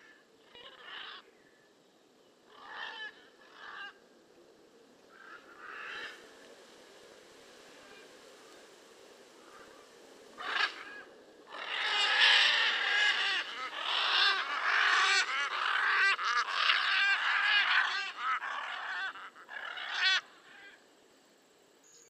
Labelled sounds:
Blue-and-yellow Macaw (Ara ararauna)
- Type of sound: call